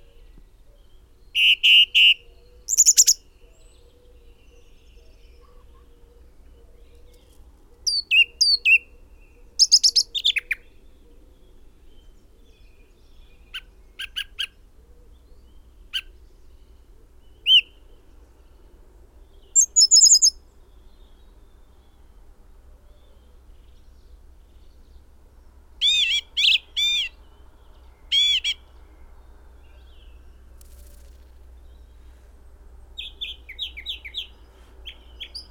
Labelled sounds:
Song Thrush (Turdus philomelos)
- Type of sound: song